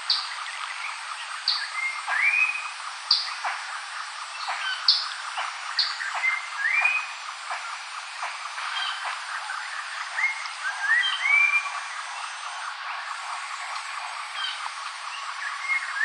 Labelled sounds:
Tanzanian Illadopsis (Illadopsis distans)
- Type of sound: song